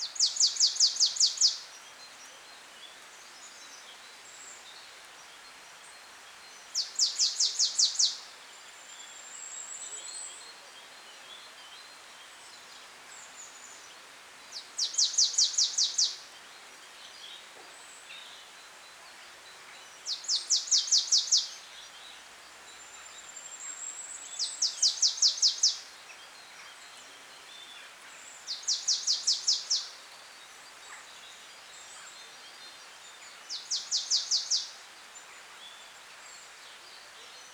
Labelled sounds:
Marsh Tit (Poecile palustris)
- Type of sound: song